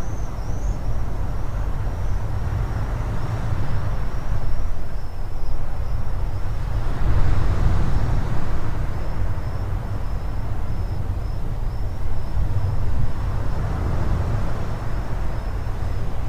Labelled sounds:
White-rumped Swift (Apus caffer)